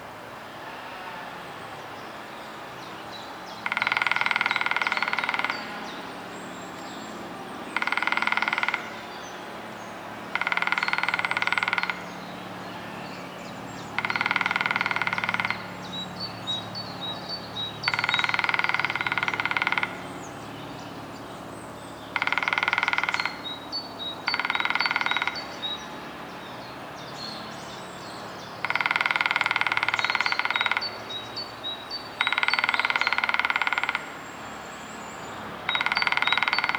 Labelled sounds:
Lesser Spotted Woodpecker (Dryobates minor)